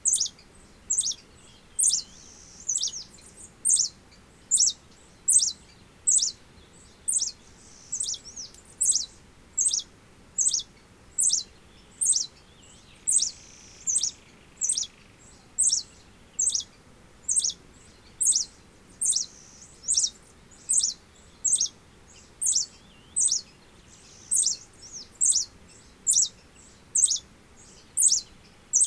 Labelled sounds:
Broad-tipped Hermit (Anopetia gounellei)
- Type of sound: song